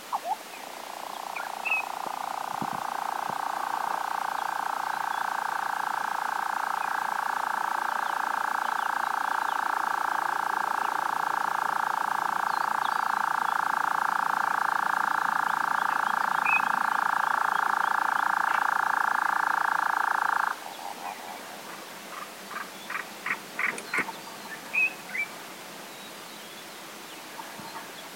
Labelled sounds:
Rufous-cheeked Nightjar (Caprimulgus rufigena)
- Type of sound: call
- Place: Klerksdorp, Southern DC, North West, South Africa
- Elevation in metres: 1400
- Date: 2018-10-17 05:00